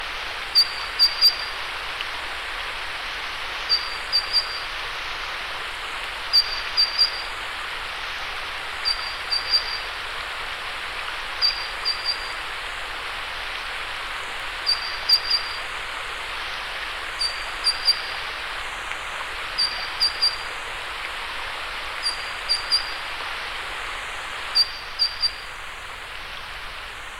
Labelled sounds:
Black-collared Jay (Cyanolyca armillata)
- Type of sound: call
- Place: Dinira National Park, Lara 2400 -, Venezuela
- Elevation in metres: 2600
- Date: 2000-07-23 07:00